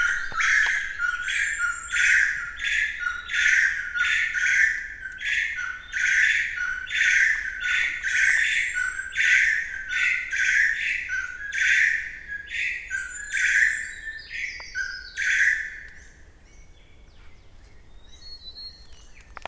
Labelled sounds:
Crimson-headed Partridge (Haematortyx sanguiniceps)
- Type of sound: call
- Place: Mt Kinabalu National Park, Malaysia
- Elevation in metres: 1600
- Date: 2018-04-05 08:00